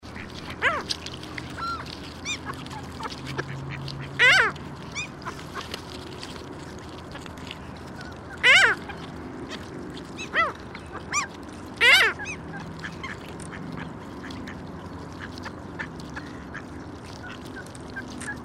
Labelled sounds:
Mediterranean Gull (Ichthyaetus melanocephalus)
- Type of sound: call
- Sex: male
- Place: Stensøen, Albertlund, Denmark
- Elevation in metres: 0
- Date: 2011-03-22